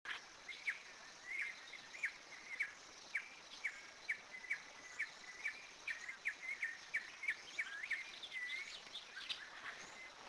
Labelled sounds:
Black-striped Sparrow (Arremonops conirostris)
- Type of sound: song
- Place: Finca Esperanza Verde, Matagalpa, Nicaragua
- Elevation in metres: 1120
- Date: 2009-06-29 7:00